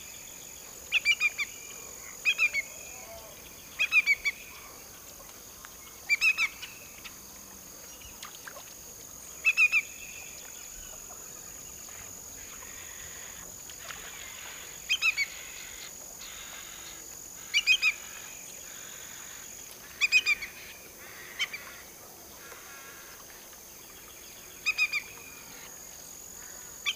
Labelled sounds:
Greater Yellowlegs (Tringa melanoleuca)